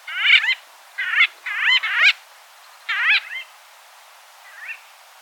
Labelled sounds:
White-fronted Bee-eater (Merops bullockoides)
- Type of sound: call
- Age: adult
- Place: Maquassi Hills Local Municipality, Southern DC, North West, South Africa
- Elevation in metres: 1300
- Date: 2020-03-22 10:00
- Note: Small flock calling from Blue-gum trees while foraging